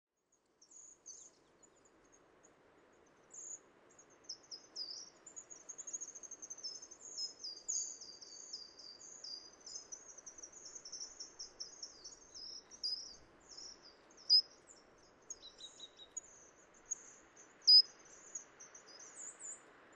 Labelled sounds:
Short-toed Treecreeper (Certhia brachydactyla)
- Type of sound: call
- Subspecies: dorotheae
- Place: Troodos, Cyprus
- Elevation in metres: 1600
- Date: 2018-11-22 09:00